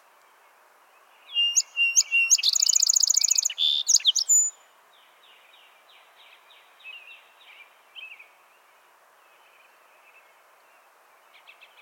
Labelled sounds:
Song Sparrow (Melospiza melodia)
- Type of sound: song